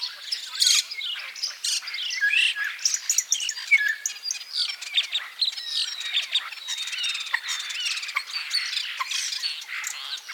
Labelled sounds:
Common Starling (Sturnus vulgaris)